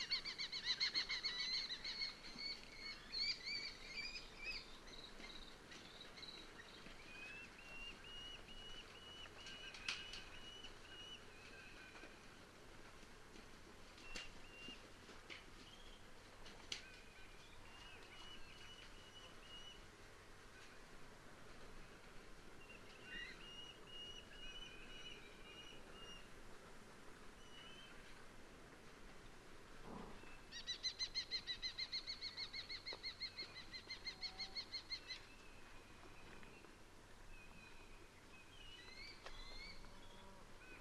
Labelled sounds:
Red-footed Falcon (Falco vespertinus)
- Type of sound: call